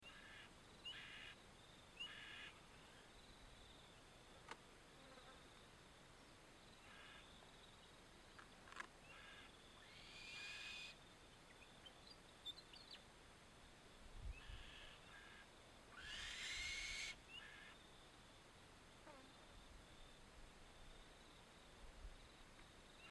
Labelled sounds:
Black-shouldered Kite (Elanus axillaris)
- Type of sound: call
- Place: Werribee Treatment Plant, Victoria, Australia
- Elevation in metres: 0
- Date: 2014-03-19 10:00